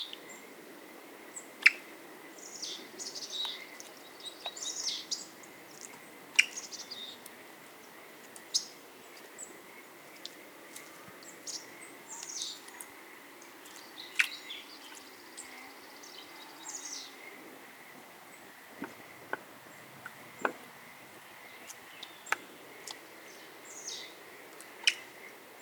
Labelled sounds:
Black-backed Woodpecker (Picoides arcticus)
- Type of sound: call, pik call
- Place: Twin Springs Forest Camp, Lake County, Oregon, United States
- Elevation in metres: 2000
- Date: 2019-05-29 09:30